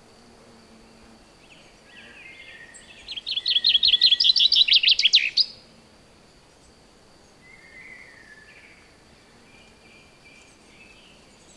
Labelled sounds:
Common Chaffinch (Fringilla coelebs)
- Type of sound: song